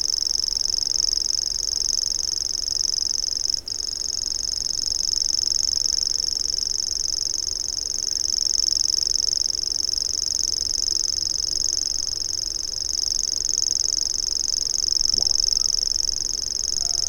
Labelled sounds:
Common Grasshopper Warbler (Locustella naevia)
- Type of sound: song